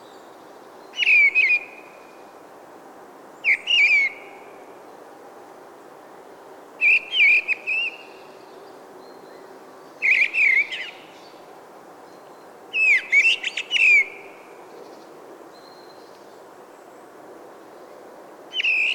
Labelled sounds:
Mistle Thrush (Turdus viscivorus)
- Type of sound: song